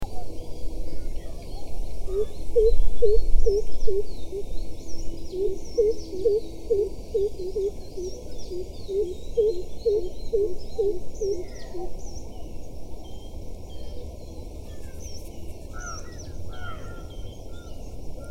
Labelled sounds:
Greater Coucal (Centropus sinensis)
- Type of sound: call
- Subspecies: parroti
- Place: Kalapet, Villupuram, Tamil Nadu, India
- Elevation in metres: 30
- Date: 2014-03-21 17:30
- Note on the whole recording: Editing: Recording cropped to remove initial and later zones of silence and areas of faint calls at later stages. Habitat: In general, a degraded scrub jungle. A Single was sitting in a dens bush and was calling, while another individual was responding to these calls. Only one individual was seen while making the recording